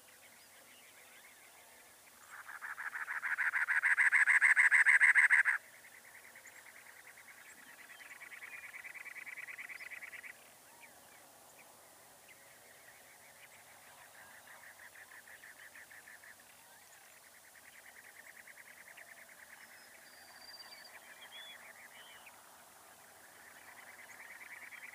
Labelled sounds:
Cactus Wren (Campylorhynchus brunneicapillus)
- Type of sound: song